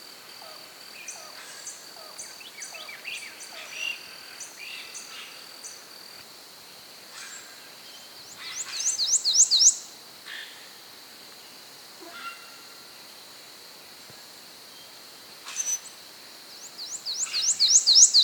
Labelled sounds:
Prothonotary Warbler (Protonotaria citrea)
- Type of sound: song
- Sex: male
- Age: adult
- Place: Steinhatchee Springs Unit SRWMD, Lafayette County, Florida, United States
- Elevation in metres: 10
- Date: 2020-04-02 10:30
- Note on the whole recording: One song was played and an adult male Prothonotary Warbler responded from nearby. The bird continued to sing and search for the ersatz intruding male. Good views and photos were captured. This series is cut from within a longer recording; only other processing was removal of a few microphone clicks in Audacity